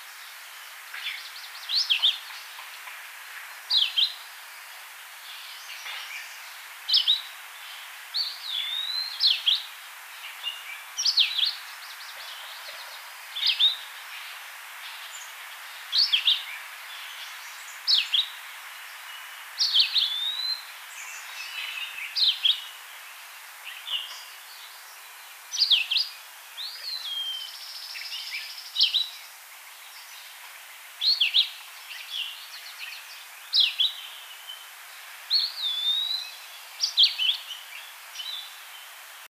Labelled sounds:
Philadelphia Vireo (Vireo philadelphicus)
- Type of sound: song